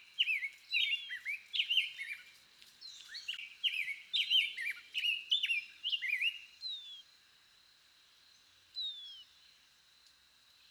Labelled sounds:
Black-headed Grosbeak (Pheucticus melanocephalus)
- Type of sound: song